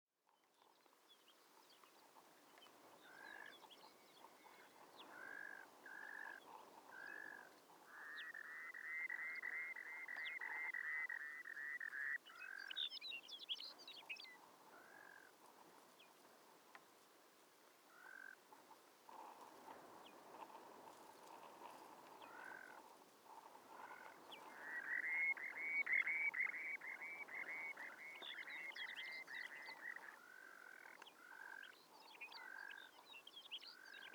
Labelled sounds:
Rock Sandpiper (Calidris ptilocnemis)
- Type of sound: song
- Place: Nome, Nome Census Area, Alaska, United States
- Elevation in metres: 0
- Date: 2017-06-09 12:23